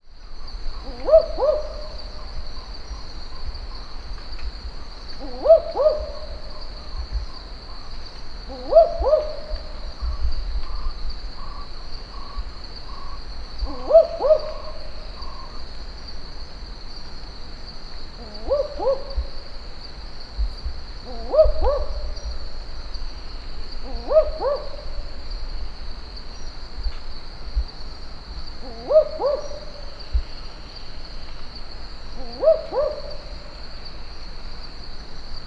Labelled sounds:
Barking Owl (Ninox connivens)
- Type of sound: song
- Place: Rossville, Cook Shire, Queensland, Australia
- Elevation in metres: 140
- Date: 2013-05-24 05:00